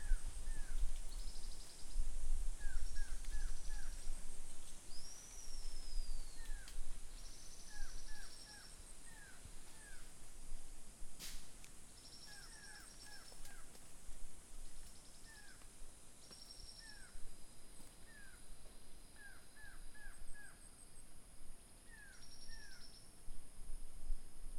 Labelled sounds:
Blue-crowned Manakin (Lepidothrix coronata)
- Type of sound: song